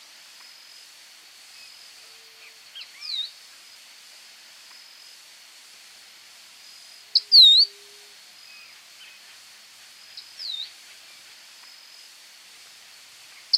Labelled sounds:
Spot-tailed Nightjar (Hydropsalis maculicaudus)
- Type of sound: song